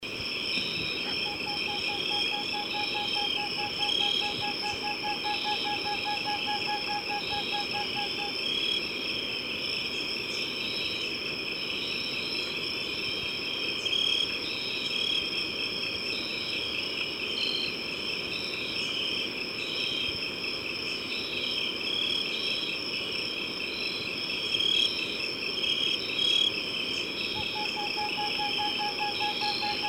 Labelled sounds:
Rufescent Screech Owl (Megascops ingens)
- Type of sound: song
- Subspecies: ingens
- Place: Napo: 13 km SE San Rafael, Ecuador
- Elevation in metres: 1200
- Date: 1990-11-02